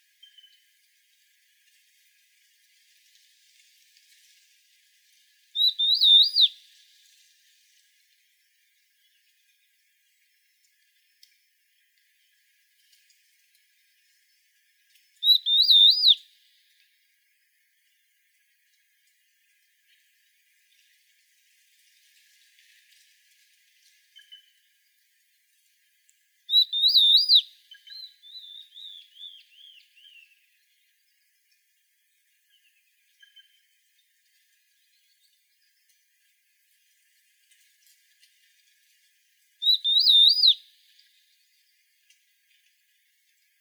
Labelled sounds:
Stripe-backed Antbird (Myrmorchilus strigilatus)
- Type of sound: song